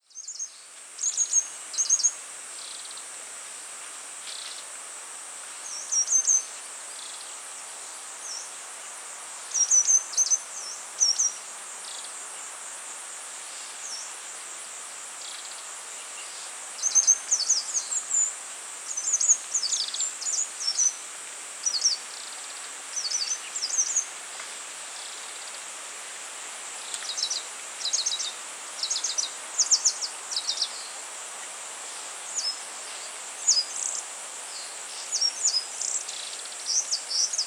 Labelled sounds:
Fire-capped Tit (Cephalopyrus flammiceps)
- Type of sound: call, song
- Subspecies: olivaceus
- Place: Doi Lang West Slope, Doi Pha Hom Pok National Park, Fang, Chiang Mai, Thailand
- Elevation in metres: 1700
- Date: 2019-02-23 10:38
- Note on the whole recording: Same birds as XC459242 & XC463389